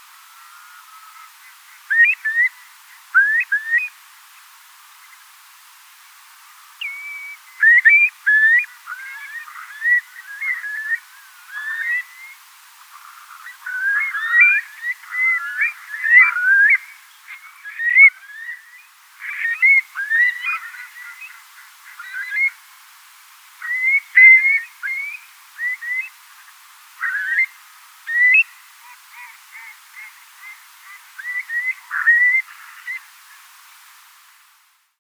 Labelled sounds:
Eurasian Curlew (Numenius arquata)
- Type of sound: call